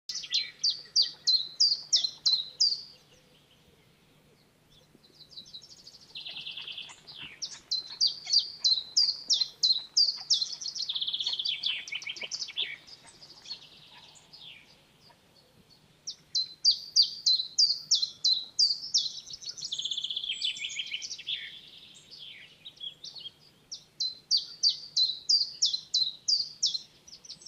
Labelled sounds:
Common Chiffchaff (Phylloscopus collybita)
- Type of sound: song
- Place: Oder-Spree (near Tauche), Brandenburg, Germany
- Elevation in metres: 70
- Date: 2016-04-09 06:20